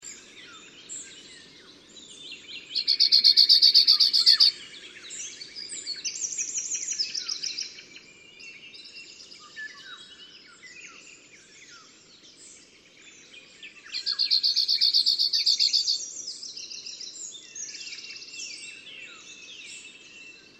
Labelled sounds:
Cirl Bunting (Emberiza cirlus)
- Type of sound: song
- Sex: male
- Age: adult
- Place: Abrera, El Baix Llobregat, Catalunya, Spain
- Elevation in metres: 100
- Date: 2022-05-14 08:00